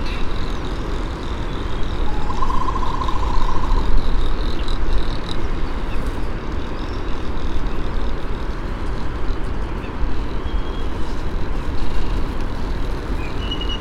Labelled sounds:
Great Frigatebird (Fregata minor)